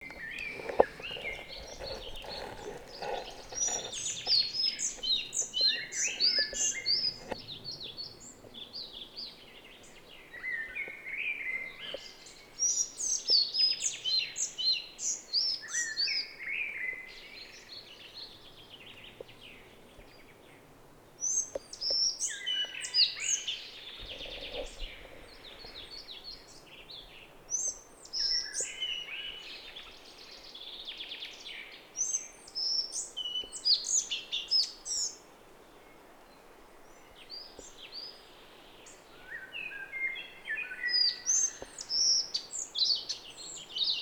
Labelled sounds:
Collared Flycatcher (Ficedula albicollis)
- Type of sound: song
- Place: Gmina Białowieża, Hajnówka County, Podlaskie Voivodeship, Poland
- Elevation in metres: 180
- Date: 2019-05-11 09:00